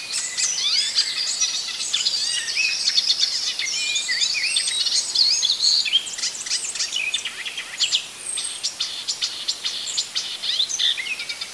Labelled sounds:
Icterine Warbler (Hippolais icterina)